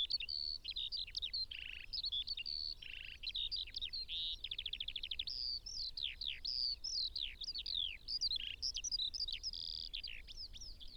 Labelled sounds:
Eurasian Skylark (Alauda arvensis)
- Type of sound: song